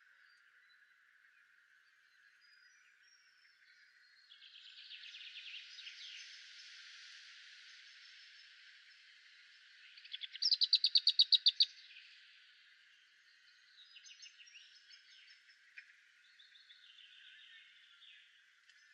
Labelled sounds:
Lesser Whitethroat (Curruca curruca)